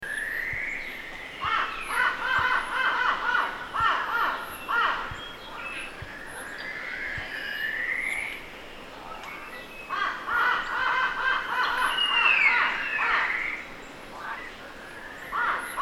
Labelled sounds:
White-billed Crow (Corvus woodfordi)
- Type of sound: flight call
- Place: Isabel Island - 500m sw of Tiratonga village, Solomon Islands
- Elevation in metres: 500
- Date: 2015-09-22 06:27